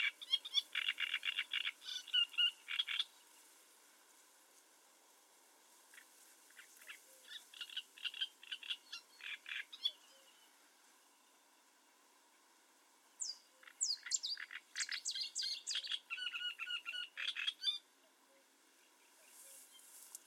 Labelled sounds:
Great Reed Warbler (Acrocephalus arundinaceus)
- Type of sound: song